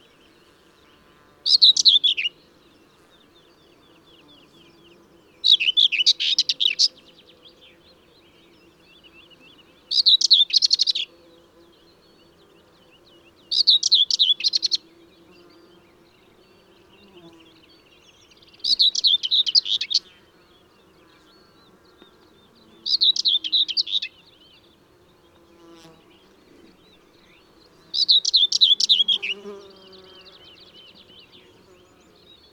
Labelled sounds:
Common Whitethroat (Curruca communis)
- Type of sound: song